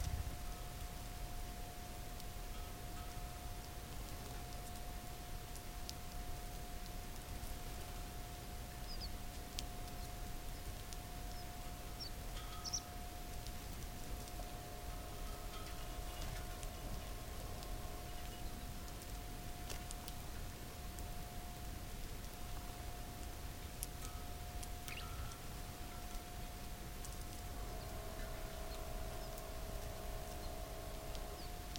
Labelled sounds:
Grey-crowned Rosy Finch (Leucosticte tephrocotis)
- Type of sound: call